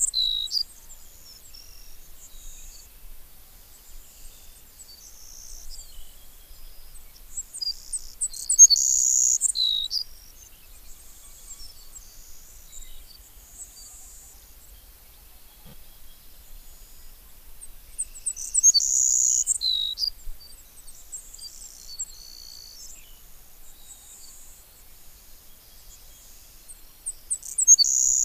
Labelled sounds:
Savannah Sparrow (Passerculus sandwichensis)
- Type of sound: song